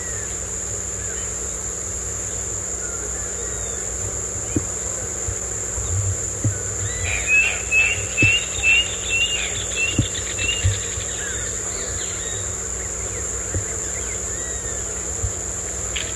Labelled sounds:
Striped Cuckoo (Tapera naevia)
- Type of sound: song